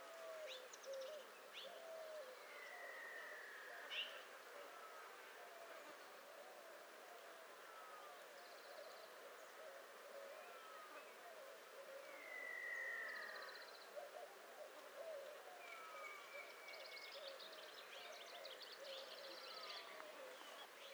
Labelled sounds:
Montezuma Quail (Cyrtonyx montezumae)